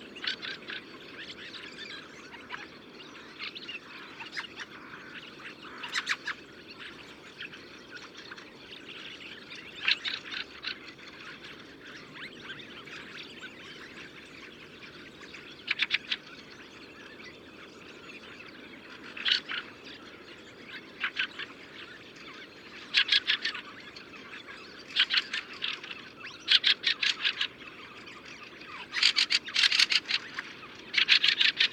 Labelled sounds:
Fieldfare (Turdus pilaris)